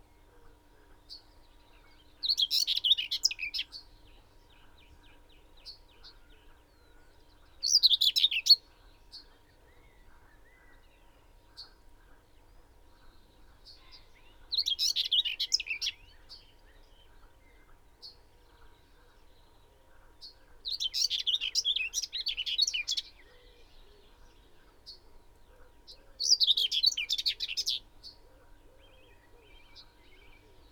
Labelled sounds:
Common Whitethroat (Curruca communis)
- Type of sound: song